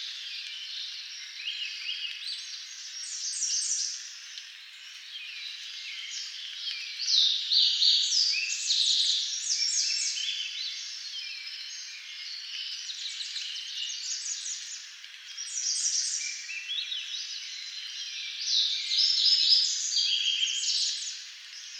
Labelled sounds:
Sooty Fox Sparrow (Passerella unalaschcensis)
- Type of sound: song